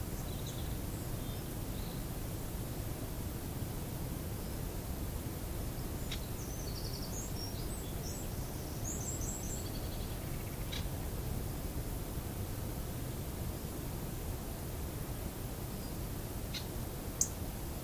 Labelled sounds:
Eurasian Reed Warbler (Acrocephalus scirpaceus)
- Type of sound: call